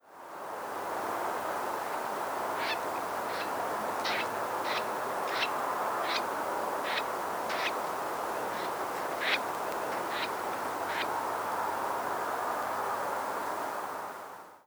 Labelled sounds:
Common Snipe (Gallinago gallinago)
- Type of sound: nocturnal flight call
- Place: Tartu, Tartu City, Tartu maakond, Estonia
- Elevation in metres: 70
- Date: 2020-04-13 23:00